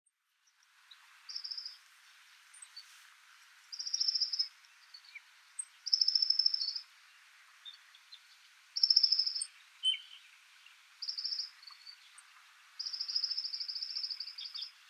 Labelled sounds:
Plain Prinia (Prinia inornata)
- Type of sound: song
- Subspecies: extensicauda
- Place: Cape Nanhui, China
- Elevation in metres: 0
- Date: 2020-05-13 08:30